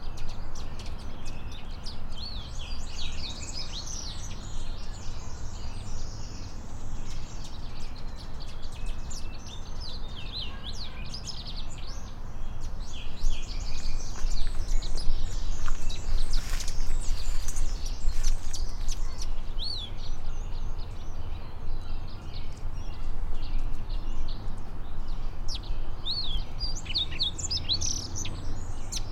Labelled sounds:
Sooty Fox Sparrow (Passerella unalaschcensis)
- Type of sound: song